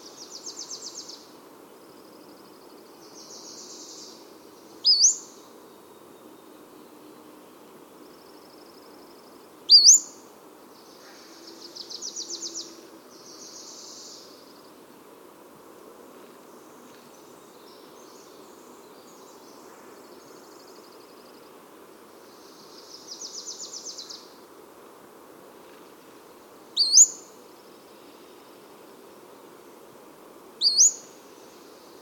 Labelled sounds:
Pacific-slope Flycatcher (Empidonax difficilis)
- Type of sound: call